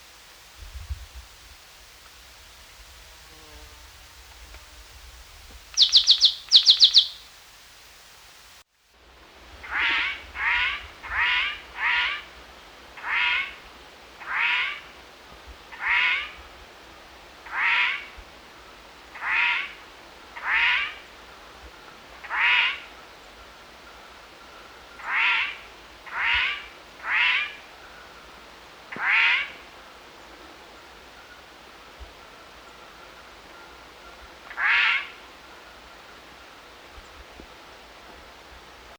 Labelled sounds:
White-collared Jay (Cyanolyca viridicyanus)
- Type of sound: song
- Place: Antenna Road, Oxapampa, Peru
- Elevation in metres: 2500